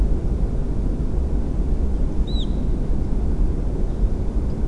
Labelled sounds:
Eurasian Coot (Fulica atra)
- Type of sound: nocturnal flight call
- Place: Cimetière du Père Lachaise, France
- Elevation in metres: 90
- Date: 2022-10-29 22:30
- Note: ID confirmed by XC users :)